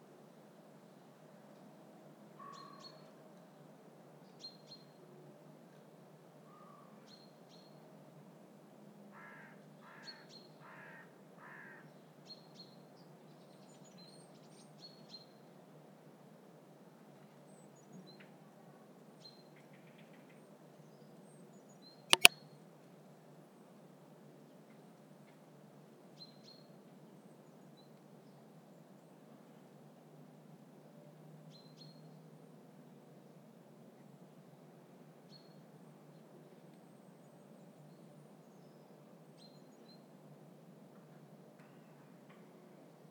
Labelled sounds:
Common Chaffinch (Fringilla coelebs)
- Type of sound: call